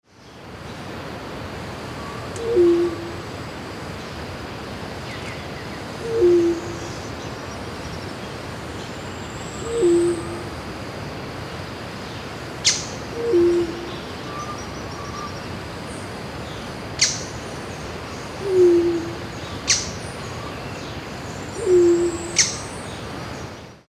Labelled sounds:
White-throated Quail-Dove (Zentrygon frenata)
- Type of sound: song
- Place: Jujuy: PN Calilegua, Argentina
- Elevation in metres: 1400
- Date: 2000-02-01 07:40
- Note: Tape ref. (B 500-529)